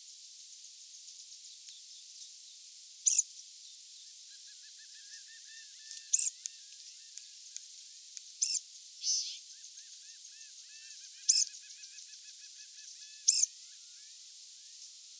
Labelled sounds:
Blue-grey Gnatcatcher (Polioptila caerulea)
- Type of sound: call
- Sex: male
- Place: Minas Mordor, Sinaloa, Mexico
- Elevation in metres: 50
- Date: 2020-03-14 08:30